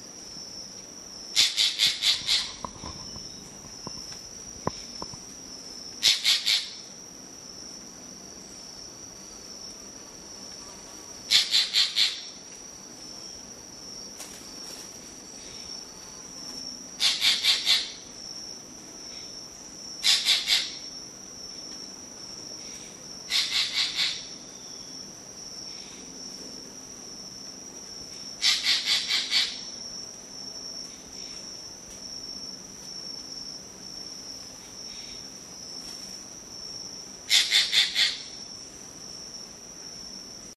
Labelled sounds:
Inca Jay (Cyanocorax yncas)
- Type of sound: call